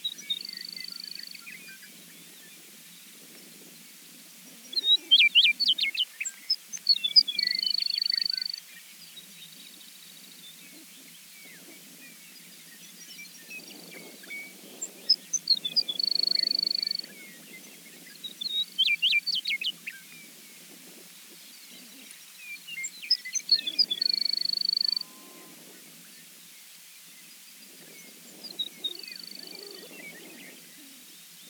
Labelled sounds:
Baird's Sparrow (Centronyx bairdii)
- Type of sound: song